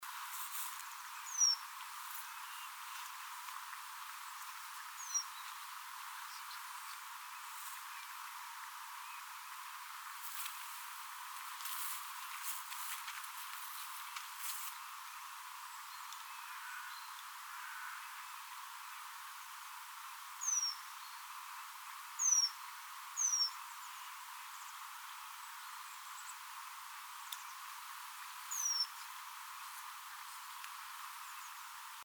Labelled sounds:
Eurasian Penduline Tit (Remiz pendulinus)
- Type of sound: call
- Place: Kardorfer Stausee, Schwaben, Bayern, Germany
- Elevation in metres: 600
- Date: 2017-10-21 10:00
- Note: Editing: High-pass filter, cutoff frequency 1kHz, some amplification. Equipment: iPhone 6s